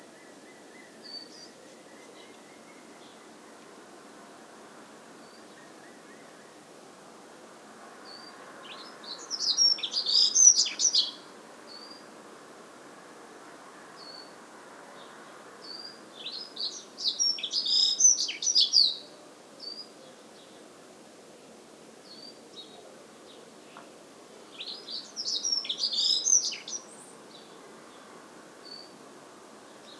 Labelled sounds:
Coal Tit (Periparus ater)
- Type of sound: call
- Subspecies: britannicus
- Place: Knott End-on-Sea, Fylde, Lancashire, England, United Kingdom
- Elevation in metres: 0
- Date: 2018-03-20 07:29